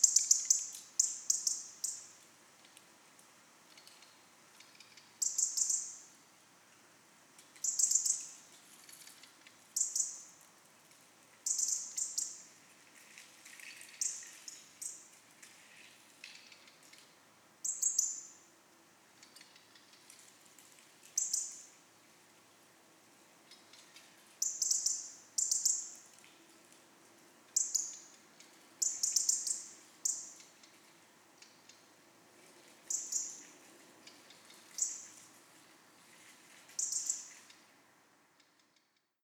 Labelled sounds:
European Robin (Erithacus rubecula)
- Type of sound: call